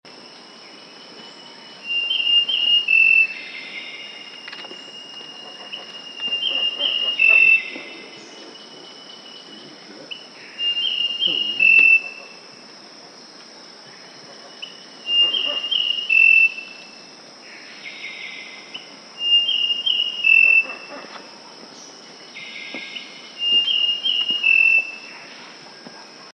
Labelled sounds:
Rusty Mouse-warbler (Origma murina)
- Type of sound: song
- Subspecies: murina
- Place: North Salawati, Raja Ampat, West Papua, Indonesia
- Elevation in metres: 60
- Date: 2013-08-01 10:32